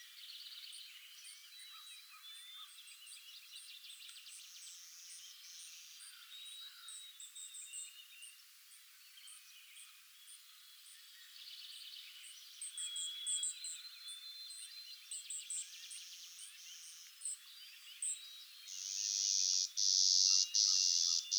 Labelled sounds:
Clay-colored Sparrow (Spizella pallida)
- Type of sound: song